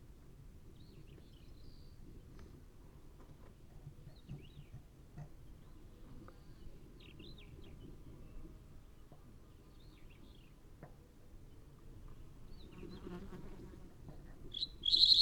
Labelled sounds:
Cinereous Bunting (Emberiza cineracea)
- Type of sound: song